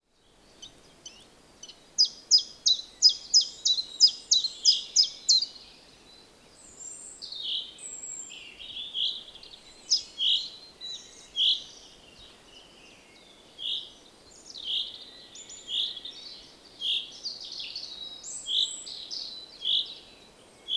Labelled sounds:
Common Chiffchaff (Phylloscopus collybita)
- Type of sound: song
- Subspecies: collybita
- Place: La Fage-Saint-Julien, Lozère, Languedoc-Roussillon Midi-Pyrénées, France
- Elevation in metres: 1200
- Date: 2016-06-05 13:00
- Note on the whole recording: Very prominent rain call of Common Chaffinch, especially during the first minute of the recording